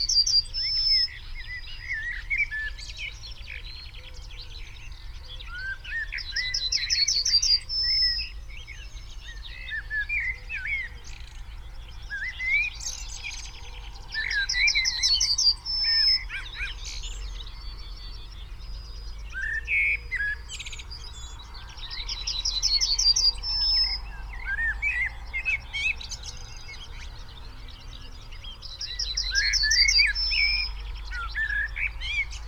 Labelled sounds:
Yellowhammer (Emberiza citrinella)
- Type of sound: song